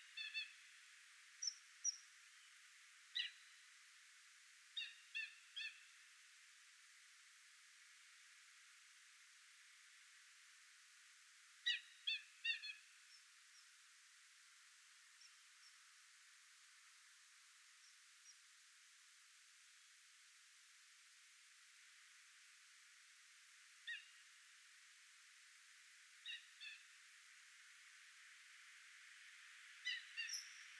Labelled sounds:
Eurasian Coot (Fulica atra)